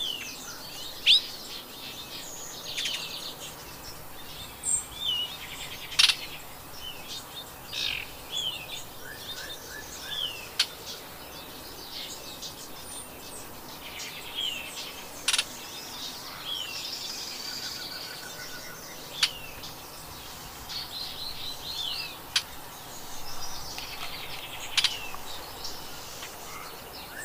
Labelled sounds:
Hooded Oriole (Icterus cucullatus)
- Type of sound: call